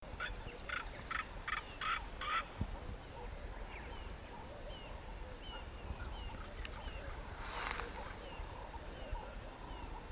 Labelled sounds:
Northern Black Korhaan (Afrotis afraoides)
- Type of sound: call
- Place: Kareeboombult lodge, Hoopstad, Free State, South Africa
- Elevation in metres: 1300
- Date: 2021-04-20 18:00